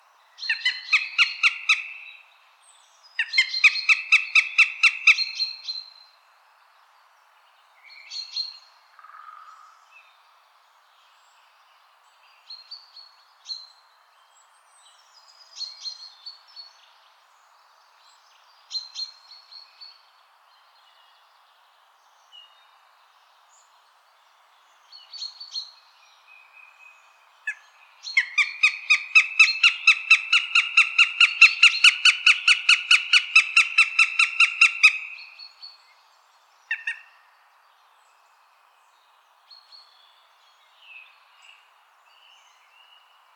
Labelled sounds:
Northern Goshawk (Accipiter gentilis)
- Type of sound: song
- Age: adult
- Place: Hattem, Hattem, Gelderland, Netherlands
- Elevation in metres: 30
- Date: 2024-02-24 07:46